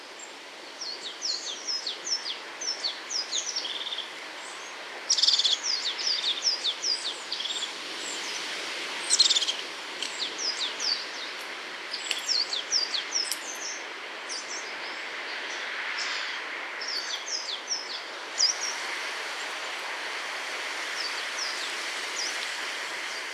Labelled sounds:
Coal Tit (Periparus ater)
- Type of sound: song
- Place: Valleraugue, Gard, Occitanie, France
- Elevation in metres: 1100
- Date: 2017-07-15 17:00